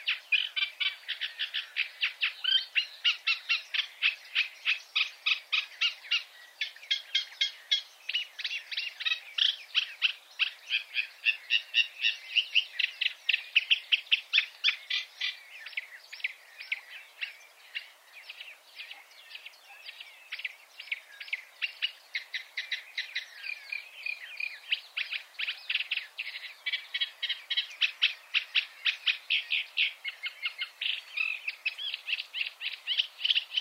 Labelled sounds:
Eurasian Reed Warbler (Acrocephalus scirpaceus)
- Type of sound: song